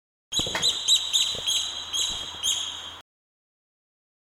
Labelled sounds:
Eurasian Oystercatcher (Haematopus ostralegus)
- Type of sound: alarm call
- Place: Scandic Helsingborg Nord, Helsingborg, Sweden
- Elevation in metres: 50
- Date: 2022-05-15 14:30
- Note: Recorded with my ZOOM H5 Handy Recorder. High Pass Filter applied with Audacity One adult foraging with a baby close by. When the crow is flying over the bird give alarm call and sit on the baby